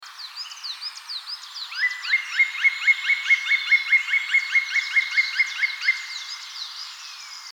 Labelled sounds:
Black Woodpecker (Dryocopus martius)
- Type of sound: call
- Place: Dwingelderveld, Drenthe, Netherlands
- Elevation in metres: 5
- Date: 2009-04-17